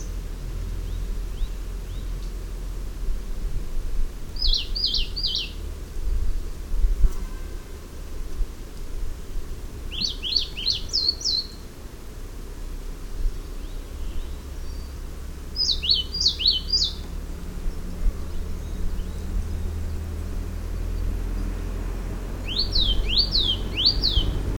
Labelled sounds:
Eastern Crowned Warbler (Phylloscopus coronatus)
- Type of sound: song